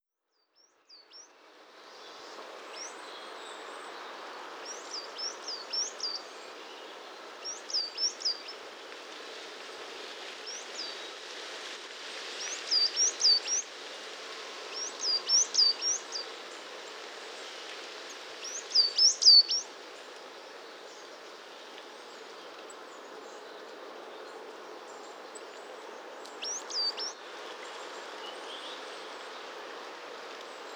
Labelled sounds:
Coal Tit (Periparus ater)
- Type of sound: call
- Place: Blacknock, Waterford, County Waterford, Ireland
- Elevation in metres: 50
- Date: 2023-02-06 15:00